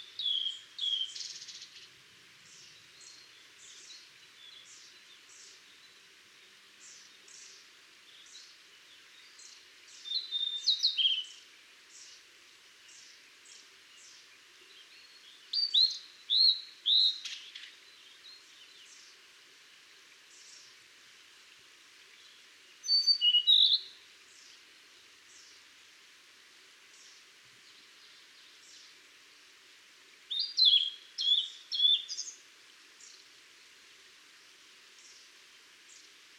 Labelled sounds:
Blue-and-white Flycatcher (Cyanoptila cyanomelana)
- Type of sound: song